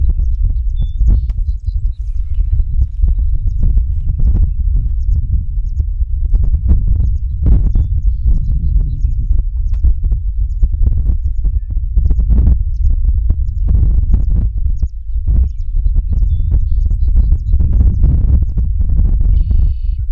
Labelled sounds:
Red-winged Blackbird (Agelaius phoeniceus)
- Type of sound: call
- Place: De Beque, Garfield County, Colorado, United States
- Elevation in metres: 1600
- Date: 2014-06-11 05:30